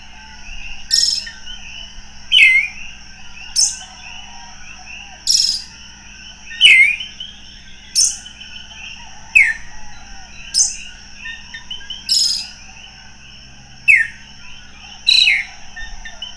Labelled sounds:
Red-legged Thrush (Turdus plumbeus)
- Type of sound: song